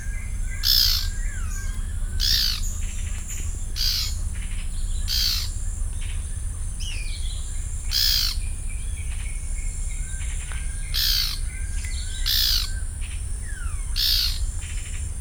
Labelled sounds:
Dusky Antbird (Cercomacroides tyrannina)
- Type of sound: call